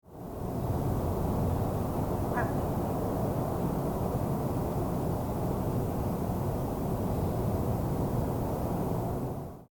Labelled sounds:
Barnacle Goose (Branta leucopsis)
- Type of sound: nocturnal flight call
- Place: Helsinki, Helsinki, Uusimaa, Finland
- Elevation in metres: 40
- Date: 2020-04-02 02:06